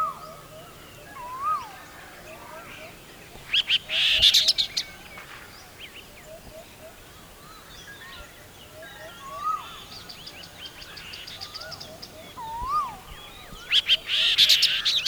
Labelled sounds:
Chestnut-capped Babbler (Timalia pileata)
- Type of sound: subsong